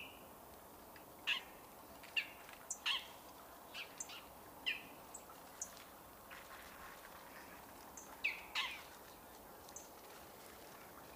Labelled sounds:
Altamira Oriole (Icterus gularis)
- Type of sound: call